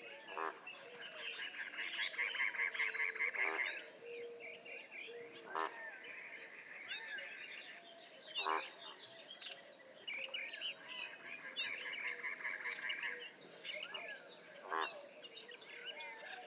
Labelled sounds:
Northern Raven (Corvus corax)
- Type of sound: call